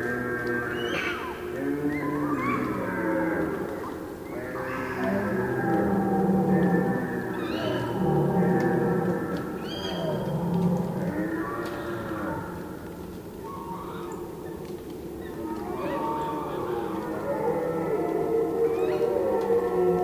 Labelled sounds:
Tawny Owl (Strix aluco)